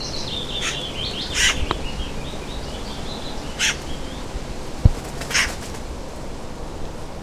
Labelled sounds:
Eurasian Magpie (Pica pica)
- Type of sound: call
- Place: Gothenburg, Göteborg, Västra Götalands län, Sweden
- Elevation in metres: 50
- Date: 2017-06-02 10:00